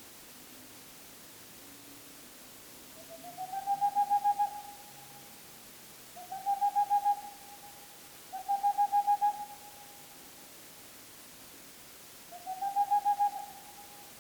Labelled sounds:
Boreal Owl (Aegolius funereus)
- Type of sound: song